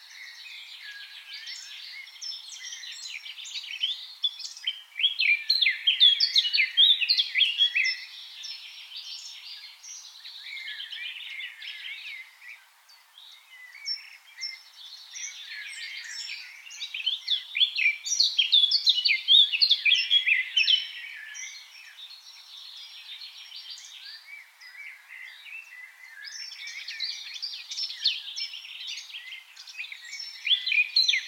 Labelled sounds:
Eurasian Blackcap (Sylvia atricapilla)
- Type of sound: song